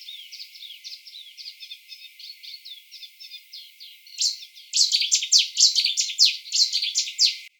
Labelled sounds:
Cetti's Warbler (Cettia cetti)
- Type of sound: song
- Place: Brison-Saint-Innocent, Savoie, Rhone-Alpes, France
- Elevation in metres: 260
- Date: 2014-06-08 14:30